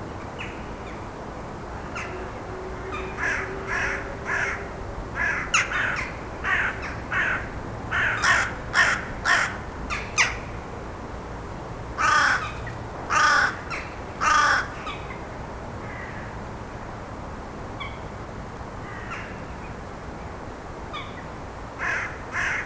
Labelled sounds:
Hooded Crow (Corvus cornix)